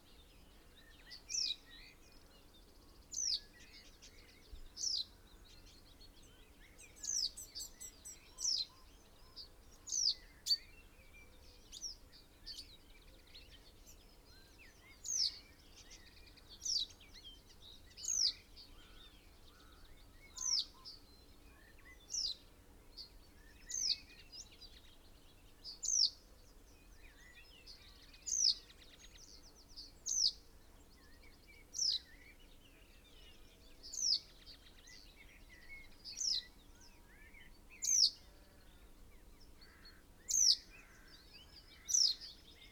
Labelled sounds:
Western Yellow Wagtail (Motacilla flava)